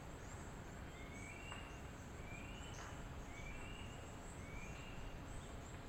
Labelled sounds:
Semiplumbeous Hawk (Leucopternis semiplumbeus)
- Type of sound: call
- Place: Parque Nacional San Lorenzo, Colón, Panamá, Panama
- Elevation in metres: 140
- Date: 2021-07-01 07:30